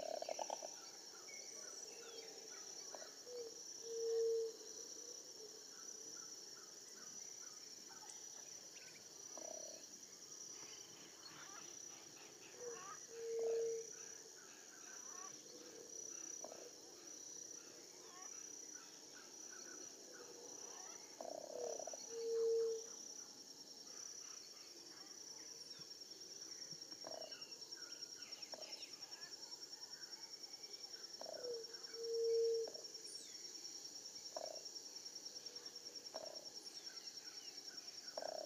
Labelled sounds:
Green Ibis (Mesembrinibis cayennensis)
- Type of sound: call